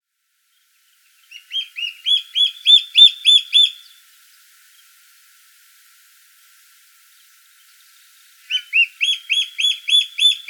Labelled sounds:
Gabar Goshawk (Micronisus gabar)
- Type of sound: call
- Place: City of Matlosana (near Klerksdorp), Southern DC, North West, South Africa
- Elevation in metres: 1400
- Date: 2021-01-09 15:00
- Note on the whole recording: Calling from large tree in old mining area